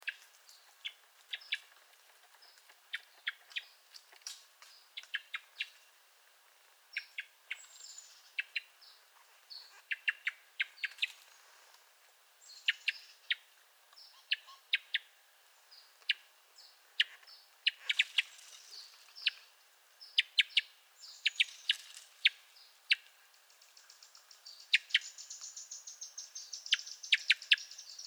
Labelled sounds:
Hermit Thrush (Catharus guttatus)
- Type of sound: call
- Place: San Bernardino National Wildlife Refuge, Cochise County, Arizona, United States
- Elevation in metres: 1100
- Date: 2020-11-12 09:24